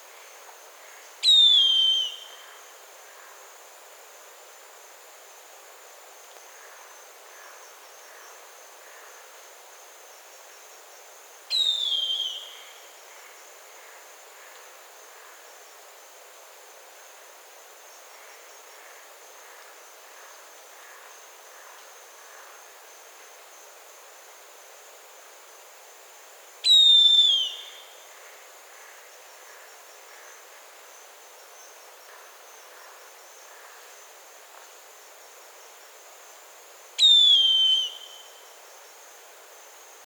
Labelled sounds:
Black-faced Hawk (Leucopternis melanops)
- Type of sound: call